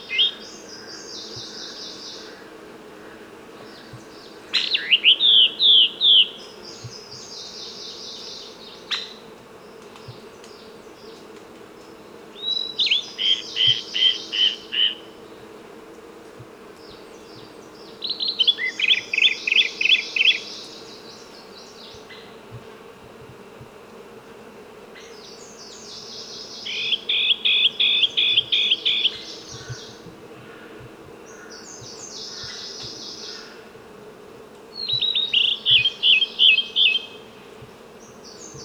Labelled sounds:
Blue-and-white Flycatcher (Cyanoptila cyanomelana)
- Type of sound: song